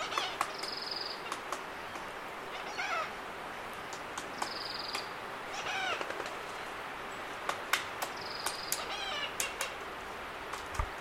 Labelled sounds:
Magellanic Woodpecker (Campephilus magellanicus)
- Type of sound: call